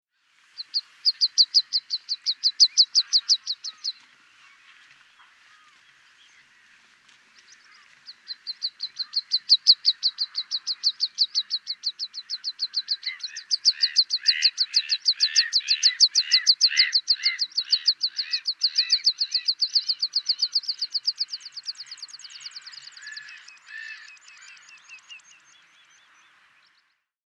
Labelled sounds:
Meadow Pipit (Anthus pratensis)
- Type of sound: song
- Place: Nummer Een, Zeeland, Netherlands
- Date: 2009-04-11